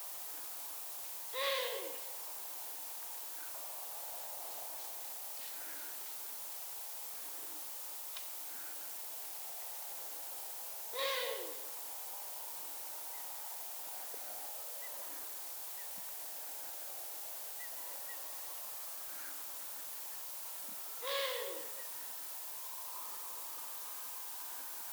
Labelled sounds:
Long-eared Owl (Asio otus)
- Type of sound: song
- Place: fieldforest near Hagenheim/Hofstetten, Landsberg/Lech, Upper Bavaria, Bavaria, Germany
- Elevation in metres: 700
- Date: 2023-03-18 22:27
- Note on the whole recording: sound in the little fieldforest, very nasal, I think because of its overtones